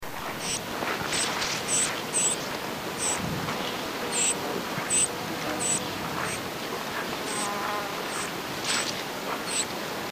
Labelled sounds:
Rusty-bellied Brushfinch (Atlapetes nationi)
- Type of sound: call
- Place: Santa Eulalia Valley, Peru
- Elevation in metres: 3000
- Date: 2004-06-16